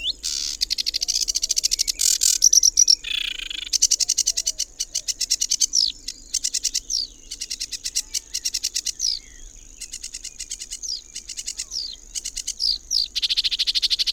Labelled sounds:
Sedge Warbler (Acrocephalus schoenobaenus)
- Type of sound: song